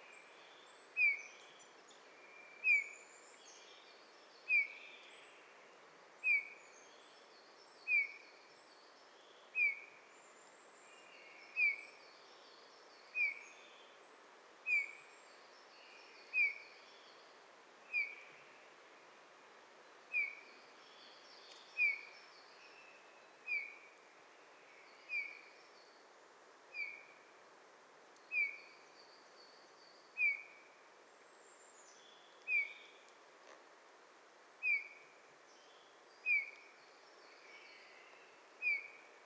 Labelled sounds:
Eurasian Bullfinch (Pyrrhula pyrrhula)